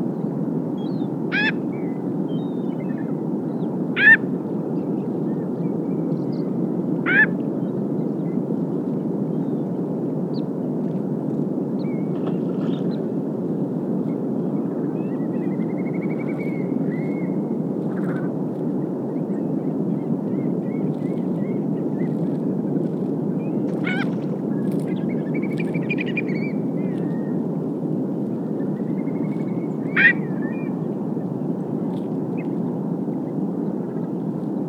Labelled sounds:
Marbled Godwit (Limosa fedoa)
- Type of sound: call